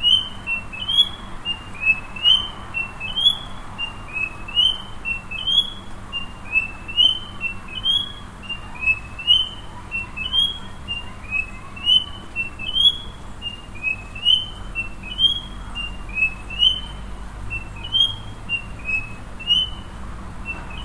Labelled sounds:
White-browed Robin-Chat (Cossypha heuglini)
- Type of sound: song